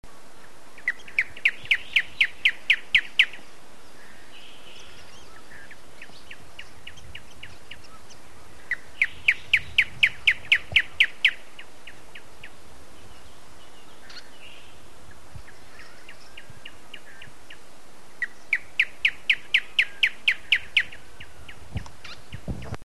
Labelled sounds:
Elegant Crescentchest (Melanopareia elegans)
- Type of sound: song
- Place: Q. Chirquipe, road to Miracosta, Cajamarca, Peru
- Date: 2004-03-04